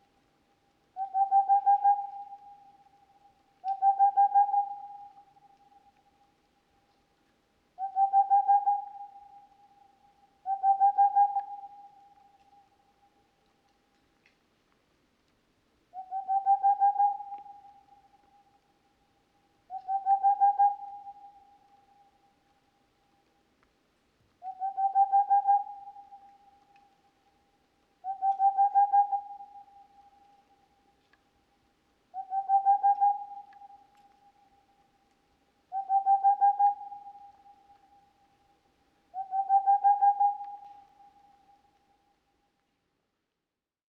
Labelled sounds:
Boreal Owl (Aegolius funereus)
- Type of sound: song